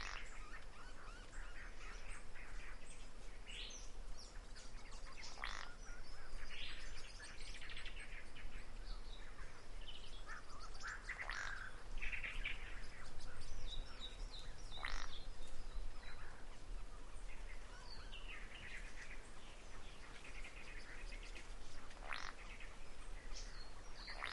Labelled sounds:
Croaking Ground Dove (Columbina cruziana)
- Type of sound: song